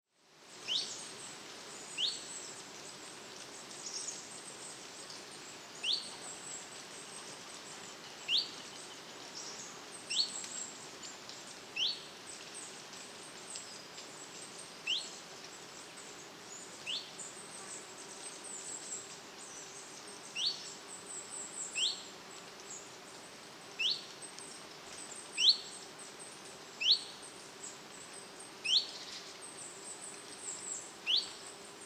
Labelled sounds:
Common Chiffchaff (Phylloscopus collybita)
- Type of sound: call
- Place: Sainte-Colombe-sur-Guette, Aude, Occitanie, France
- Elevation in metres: 1300
- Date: 2022-10-30 13:40